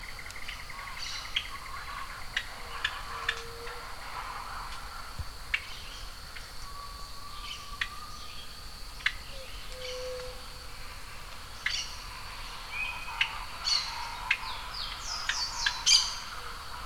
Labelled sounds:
Rusty-fronted Tody-Flycatcher (Poecilotriccus latirostris)
- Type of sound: call
- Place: Pantanal, Porto Jofre area, Mato Grosso, Brazil
- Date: 2005-07-29 08:15
- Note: ID certainty 100%. (Archiv. tape 377 side A track 34 seq. A)